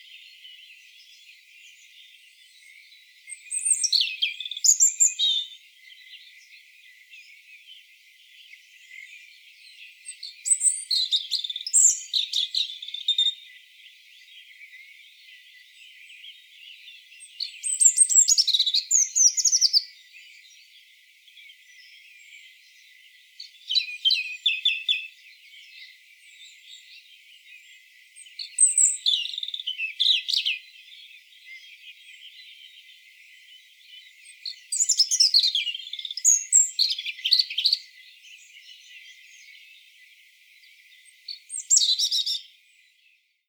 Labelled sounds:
European Robin (Erithacus rubecula)
- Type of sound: song